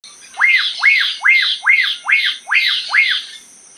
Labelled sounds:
Black-capped Donacobius (Donacobius atricapilla)
- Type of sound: song
- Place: Santa Rita do Novo Destino, Goiás, Chácara Jayrson, Brazil
- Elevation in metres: 500
- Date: 2018-11-16 7:14